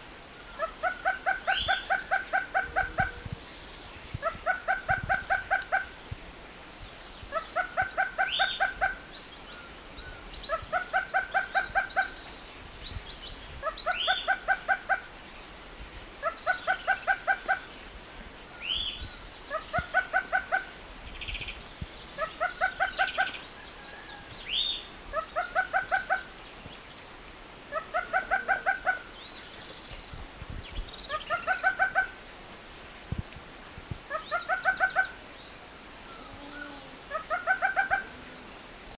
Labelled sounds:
Utcubamba Tapaculo (Scytalopus intermedius)